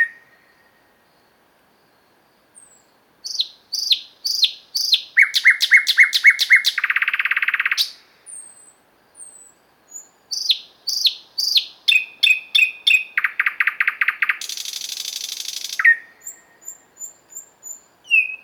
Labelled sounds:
Thrush Nightingale (Luscinia luscinia)
- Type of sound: song